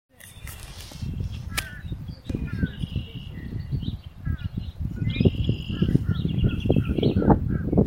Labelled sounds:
Fish Crow (Corvus ossifragus)
- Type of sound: call, flight call
- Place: Michigan (near Three Oaks), Berrien County, Michigan, United States
- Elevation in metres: 200
- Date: 2017-04-22 10:40